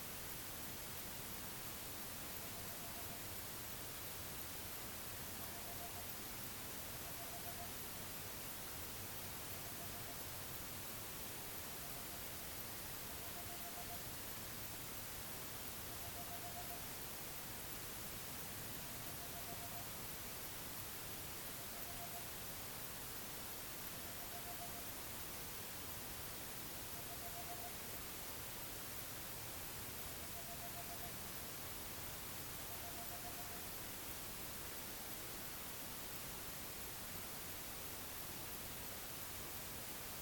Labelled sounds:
Boreal Owl (Aegolius funereus)
- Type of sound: song